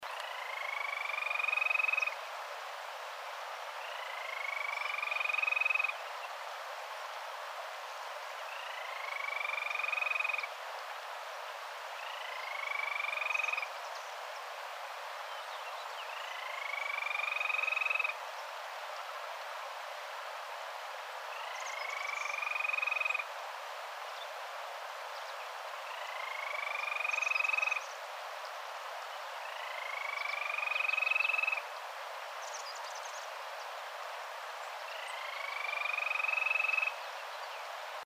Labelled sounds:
Pale-bellied Tapaculo (Scytalopus griseicollis)
- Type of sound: Song
- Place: Quebrada del Pozo, vereda Angosturas, California, Santander, Colombia
- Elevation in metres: 3400
- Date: 2009-06-05 07:33